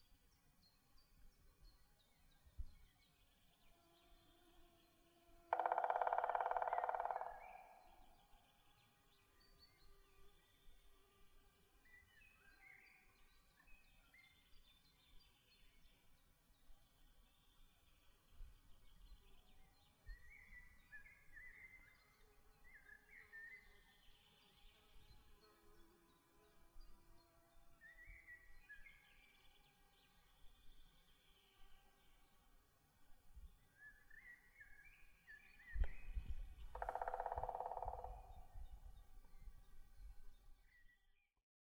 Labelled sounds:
Black Woodpecker (Dryocopus martius)
- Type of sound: drumming